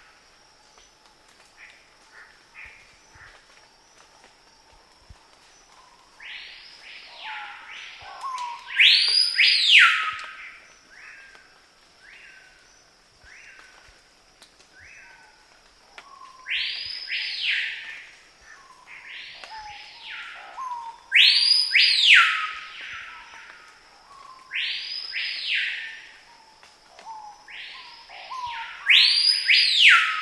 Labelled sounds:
Screaming Piha (Lipaugus vociferans)
- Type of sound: song